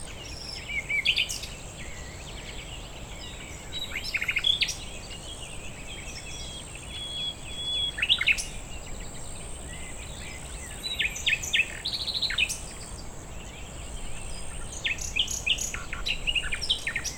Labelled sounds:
Common Nightingale (Luscinia megarhynchos)
- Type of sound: song